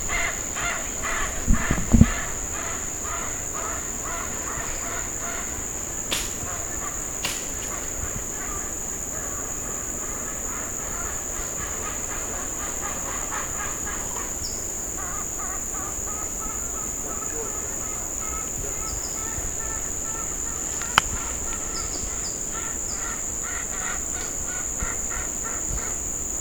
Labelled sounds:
Blyth's Hornbill (Rhyticeros plicatus)
- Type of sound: call
- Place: East Coast drainage, Autonomous Region of Bougainville, Papua New Guinea
- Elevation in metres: 200
- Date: 2014-02-26 09:00